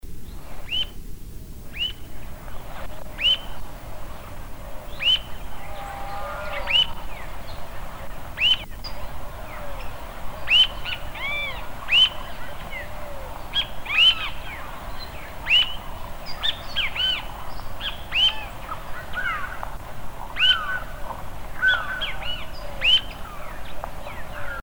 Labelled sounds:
Rufous-tailed Jacamar (Galbula ruficauda)
- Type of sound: Song
- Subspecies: pallens
- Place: Cienaga del Convento (Parque Crocodilia), Vereda El Puerto, Sabanagrande, Atlantico, Colombia
- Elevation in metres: 2
- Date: 2001-05-13 17:00